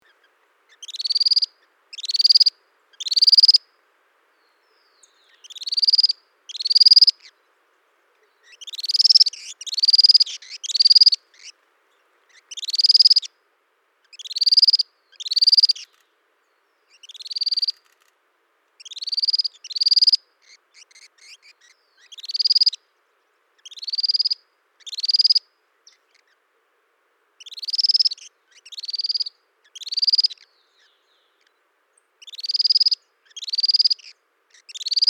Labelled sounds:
Eye-ringed Thistletail (Asthenes palpebralis)
- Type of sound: song
- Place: Maraynioc, Satipo Road, Junin, Peru
- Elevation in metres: 3700
- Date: 2009-11-26 15:30
- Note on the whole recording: neighboring bird responding to the bird we played back to